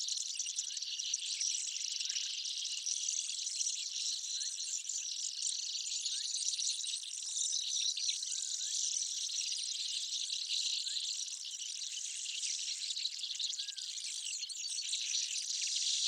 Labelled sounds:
Brewer's Sparrow (Spizella breweri)